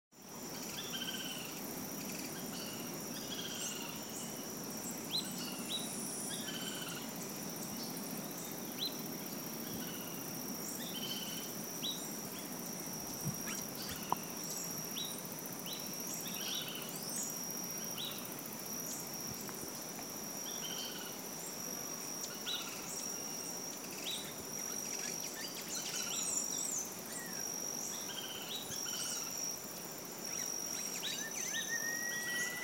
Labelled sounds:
Dark-breasted Spinetail (Synallaxis albigularis)
- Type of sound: song
- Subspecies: albigularis
- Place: ACM Riberas del Zamora, Limón Indanza, Morona Santiago, Ecuador
- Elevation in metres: 650
- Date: 2014-01-22 16:00